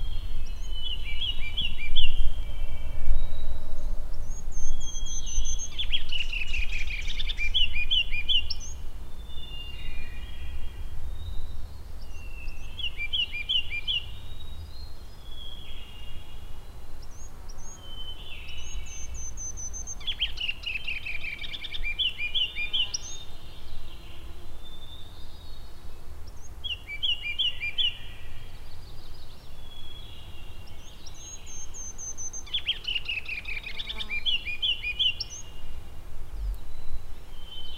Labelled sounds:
Ruby-crowned Kinglet (Corthylio calendula)